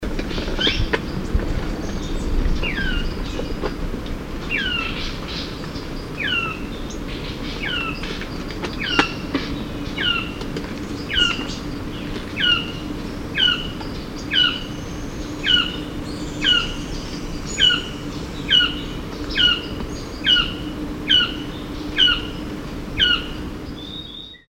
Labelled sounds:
El Oro Tapaculo (Scytalopus robbinsi)
- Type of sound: call, song
- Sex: female
- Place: El Oro: Reserva Buenaventura 9 km WNW Piñas, Ecuador
- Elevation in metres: 900
- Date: 1991-11-16 07:52
- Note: Same individual as XC192691. Original tape XXXVIIA 218-223